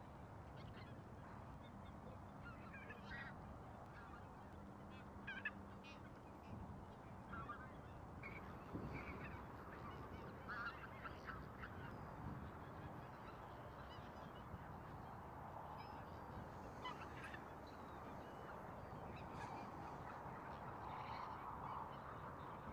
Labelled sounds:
Pink-footed Goose (Anser brachyrhynchus)
- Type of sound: call